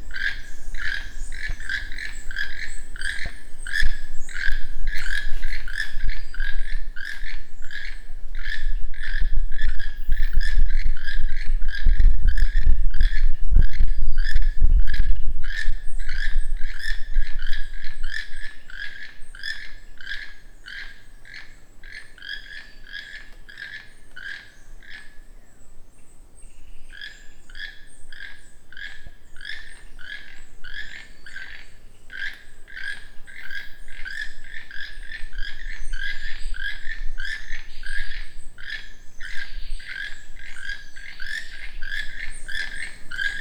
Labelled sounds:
Keel-billed Toucan (Ramphastos sulfuratus)
- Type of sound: song